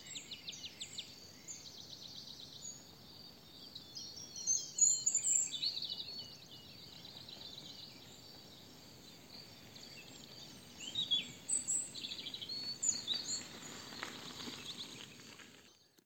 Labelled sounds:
European Robin (Erithacus rubecula)
- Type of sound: song